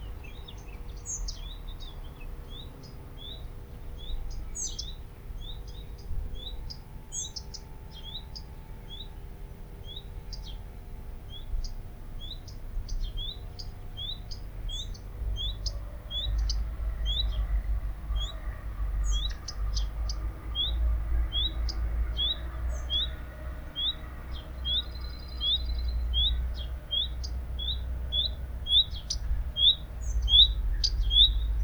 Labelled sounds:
Spotted Flycatcher (Muscicapa striata)
- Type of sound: alarm call
- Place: Brenzone (near Brenzone sul Garda), Provincia di Verona, Veneto, Italy
- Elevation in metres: 160
- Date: 2018-06-23 10:03